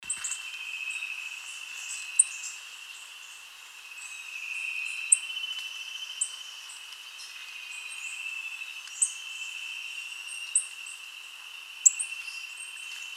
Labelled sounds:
Santa Marta Mountain Tanager (Anisognathus melanogenys)
- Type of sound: call
- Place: road towards San Lorenzo ridge, above El Dorado, Santa Marta, Magdalena, Colombia
- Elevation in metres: 2300
- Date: 2019-05-31 09:13
- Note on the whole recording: Flock contact calls